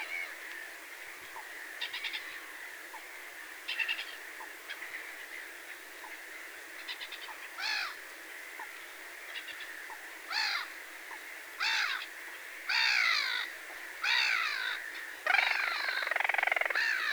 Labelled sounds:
Little Crake (Zapornia parva)
- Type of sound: song